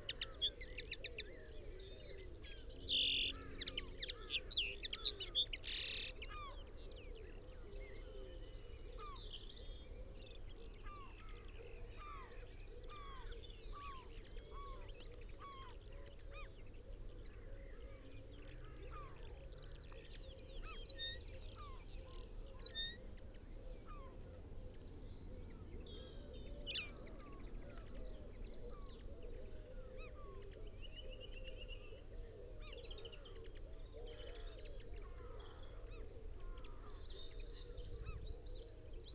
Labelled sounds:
Common Linnet (Linaria cannabina)
- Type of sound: song